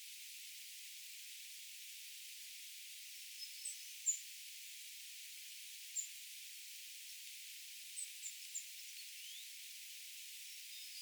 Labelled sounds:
Great Tit (Parus major)
- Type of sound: song